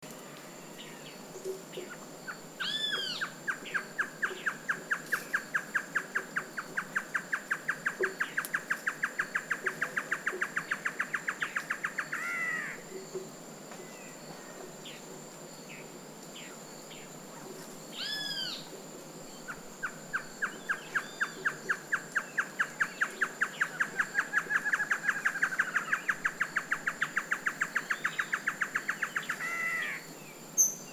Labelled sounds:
Great Antshrike (Taraba major)
- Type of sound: song
- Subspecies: stagurus
- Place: Porto Seguro, Bahia, Brazil
- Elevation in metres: 80
- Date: 2014-09-20 07:00
- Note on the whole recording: FCF01322 - Fonoteca Casa da Floresta